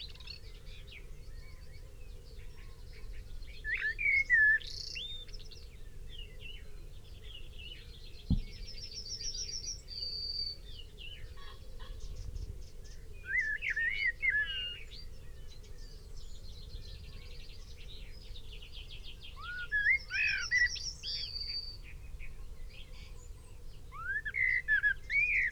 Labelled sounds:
Common Blackbird (Turdus merula)
- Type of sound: song